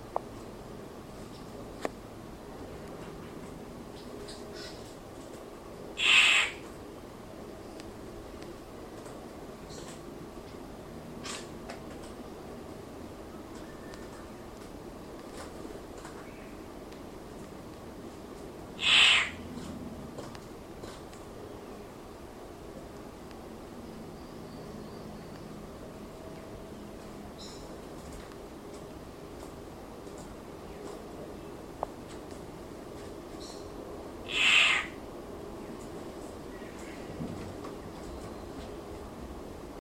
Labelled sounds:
Victoria's Riflebird (Ptiloris victoriae)
- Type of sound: call